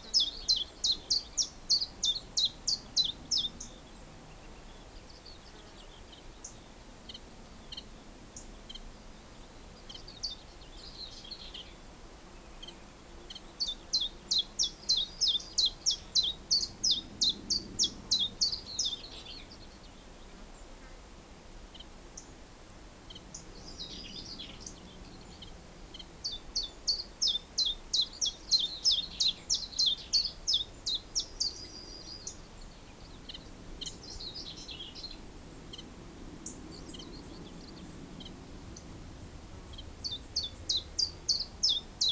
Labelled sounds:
Common Chiffchaff (Phylloscopus collybita)
- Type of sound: song